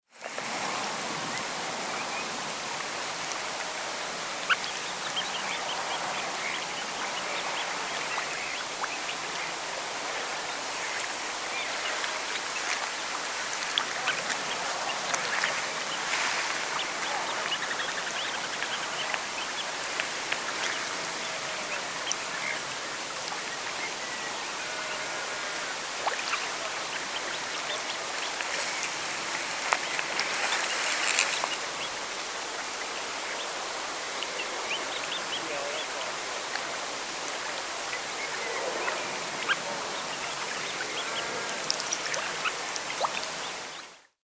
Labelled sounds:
Wrybill (Anarhynchus frontalis)
- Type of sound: call
- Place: Lake Pukaki where Tasman River drains into it, near Glen Tanner, New Zealand
- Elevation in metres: 550
- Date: 2016-11-14 11:30
- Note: Call (the low "wuk") from foraging bird at edge of lake by braided river mouth. Wind